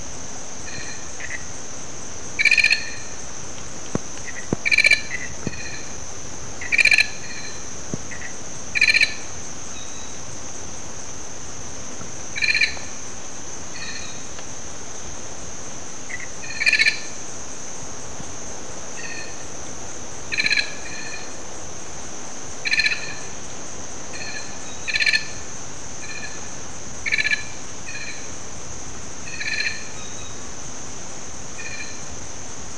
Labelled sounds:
Plush-crested Jay (Cyanocorax chrysops)
- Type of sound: call